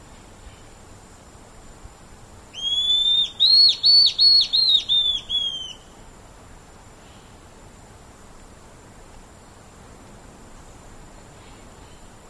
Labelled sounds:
Hairy-crested Antbird (Rhegmatorhina melanosticta)
- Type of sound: song